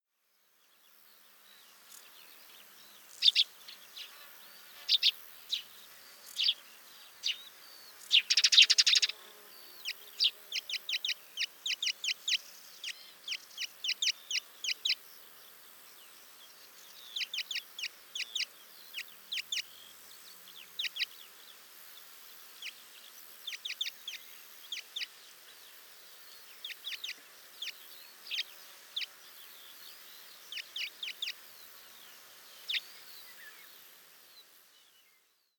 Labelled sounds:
Eurasian Tree Sparrow (Passer montanus)
- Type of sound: call
- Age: adult
- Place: Karcag, Karcag District, Jász-Nagykun-Szolnok, Hungary
- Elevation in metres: 80
- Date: 2021-07-06 6:37